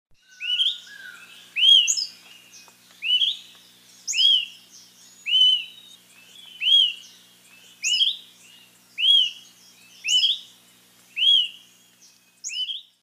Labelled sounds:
Smoke-colored Pewee (Contopus fumigatus)
- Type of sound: dawn song
- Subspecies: zarumae
- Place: Pichincha: Tandayapa ridge 3 km SSW Tandayapa, Ecuador
- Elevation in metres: 2250
- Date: 1998-05-25